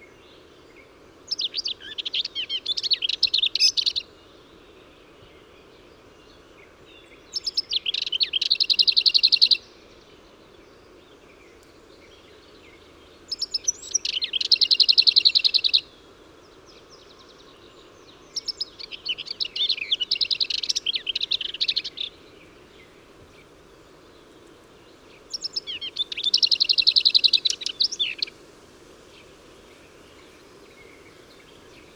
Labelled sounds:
Lesser Whitethroat (Curruca curruca)
- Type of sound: song